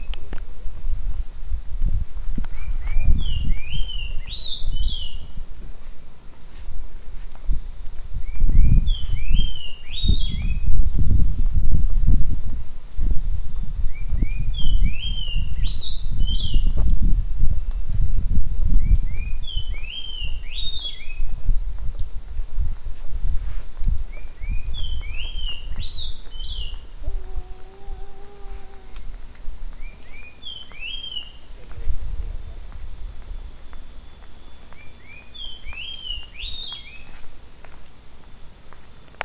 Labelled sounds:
Yellow-wattled Bulbul (Poliolophus urostictus)
- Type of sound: song
- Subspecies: philippensis
- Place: Dinigat Island, Philippines
- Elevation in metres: 150
- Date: 2019-04-10 14:30